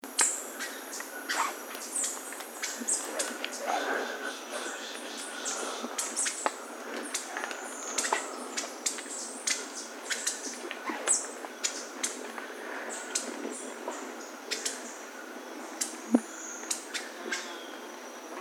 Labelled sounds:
Yellow-throated Bush Tanager (Chlorospingus flavigularis)
- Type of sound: call
- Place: Reserva Mangaloma, Pichincha, Ecuador
- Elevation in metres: 850
- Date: 2014-07-06 09:00